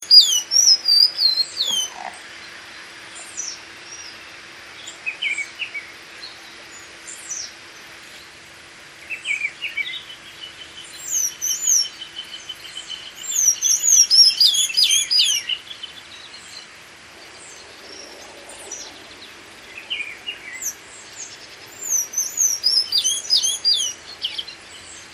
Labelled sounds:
Sayaca Tanager (Thraupis sayaca)
- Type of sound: song
- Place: Setor Samambaia, mata seca, perto da UFG-Agronomia, Goiânia-Goiás, Brazil
- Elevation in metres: 750
- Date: 2021-12-08 6:43